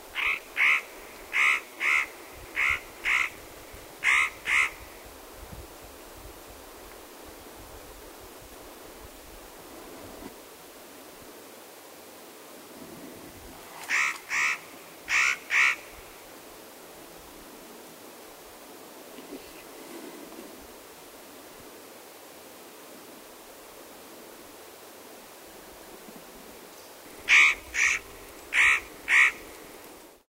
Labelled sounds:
Spotted Nutcracker (Nucifraga caryocatactes)
- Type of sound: song